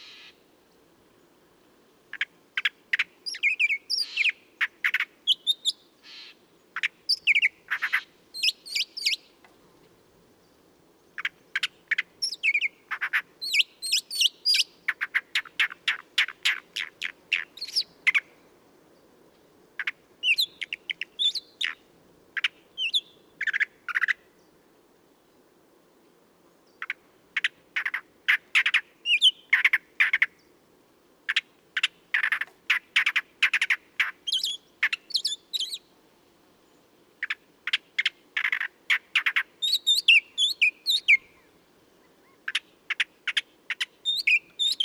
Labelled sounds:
Chilean Mockingbird (Mimus thenca)
- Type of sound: song